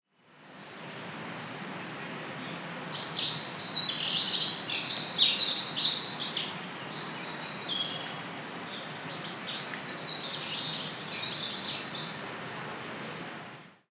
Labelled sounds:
Dunnock (Prunella modularis)
- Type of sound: song
- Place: Braintree District (near Earls Colne), Essex, England, United Kingdom
- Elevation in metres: 70
- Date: 2014-06-23 07:30